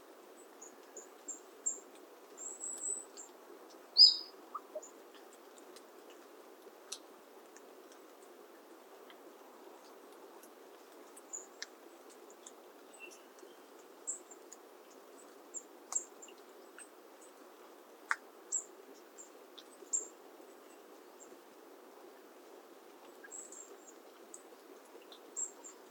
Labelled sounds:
Common Firecrest (Regulus ignicapilla)